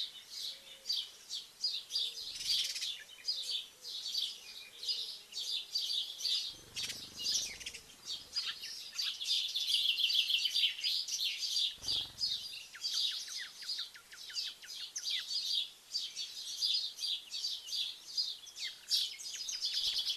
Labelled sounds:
House Sparrow (Passer domesticus)